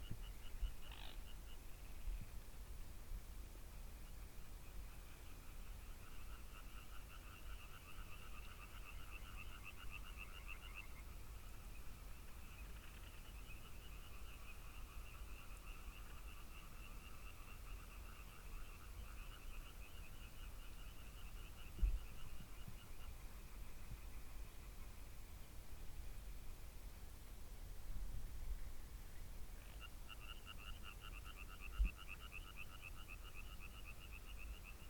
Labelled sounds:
Baillon's Crake (Zapornia pusilla)
- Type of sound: call